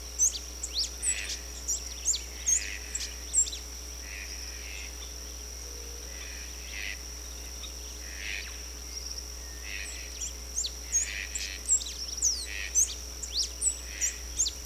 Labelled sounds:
Grey-throated Warbling Finch (Microspingus cabanisi)
- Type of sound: song